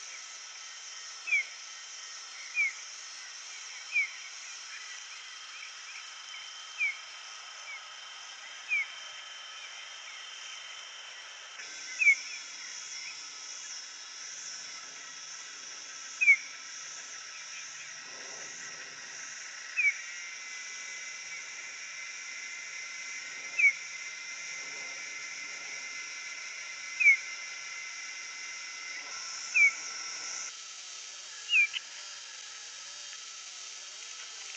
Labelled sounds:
White-tailed Kite (Elanus leucurus)
- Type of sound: call